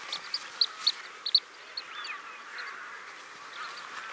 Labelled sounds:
Little Stint (Calidris minuta)
- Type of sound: flight call
- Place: Zavkhan, Uvs, Mongolia
- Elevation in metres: 1100
- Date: 2022-09-05 18:30